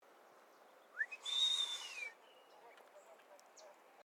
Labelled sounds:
West Indian Whistling Duck (Dendrocygna arborea)
- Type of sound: call
- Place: Ciego de Ávila, Cuba
- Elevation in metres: 0
- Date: 2014-12-24 10:20
- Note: Location on map approximate; recorded in lagoon near Playa del Medio on Cayo Guillermo. Many species of waterbird on lagoon with approximately 15 West Indian Whistling Ducks present. Birds calling while foraging and when flying; quite vocal, but this very short recording was only recording I managed to get. Recording filtered in attempt to remove very high and low frequency background noise (primarily sea, wind and road noise)